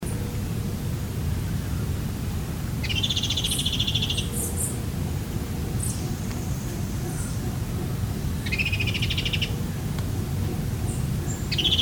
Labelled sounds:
Trilling Gnatwren (Ramphocaenus melanurus)
- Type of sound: song
- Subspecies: rufiventris
- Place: Manabí: Reserva Lalo Loor, ridge, Ecuador
- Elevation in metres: 140
- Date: 2023-10-24 07:48
- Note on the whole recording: Dry forest. Seemingly excited